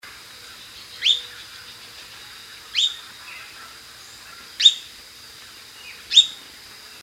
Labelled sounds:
Yellow-olive Flatbill (Tolmomyias sulphurescens)
- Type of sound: call
- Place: Rio Pixaim, Poconé, Mato Grosso, Brazil
- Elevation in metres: 120
- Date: 2007-07-09 7:08
- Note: DCB 580-16h